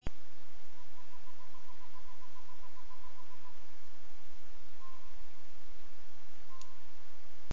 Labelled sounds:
Northern Pygmy Owl (Glaucidium californicum)
- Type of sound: call, song
- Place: Meadow Ridge 02.06, Benton County, Oregon, United States
- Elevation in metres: 300
- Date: 2022-07-25 22:00
- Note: GLGN trill and two toots. Recorded with a Song Meter 4